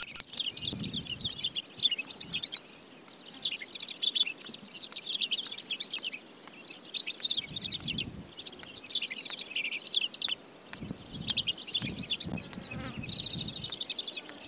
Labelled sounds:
Melodious Lark (Mirafra cheniana)